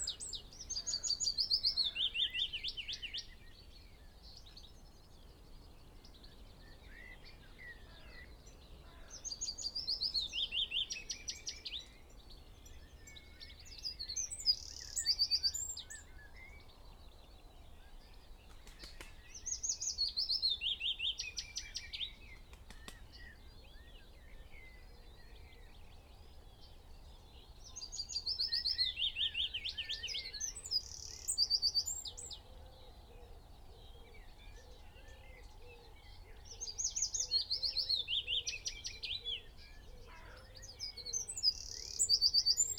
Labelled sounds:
Willow Warbler (Phylloscopus trochilus)
- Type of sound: song